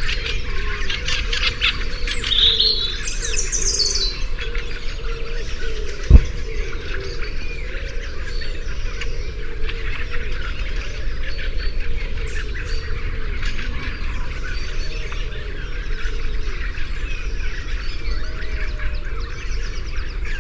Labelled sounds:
Fieldfare (Turdus pilaris)